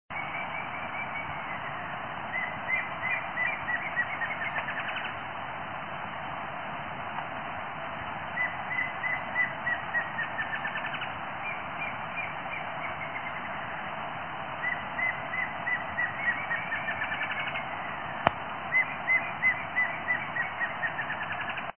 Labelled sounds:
Plain Antvireo (Dysithamnus mentalis)
- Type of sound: song
- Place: Juquitibia, Sao Paolo State, Brazil
- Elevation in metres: 685